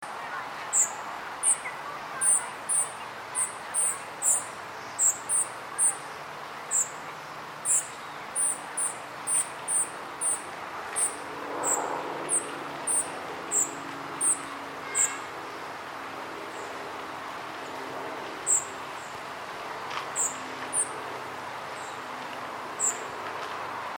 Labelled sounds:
Spotted Flycatcher (Muscicapa striata)
- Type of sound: call
- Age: adult, juvenile
- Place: Kadriorg, Tallinn, Estonia
- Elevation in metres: 20
- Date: 2015-07-16 12:35